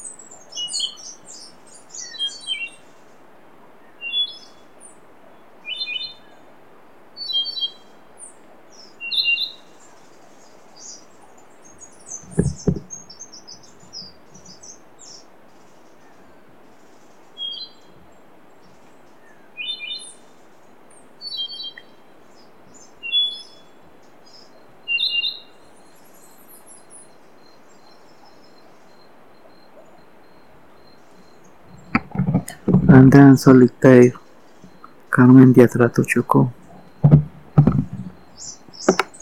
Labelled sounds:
Andean Solitaire (Myadestes ralloides)
- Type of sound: song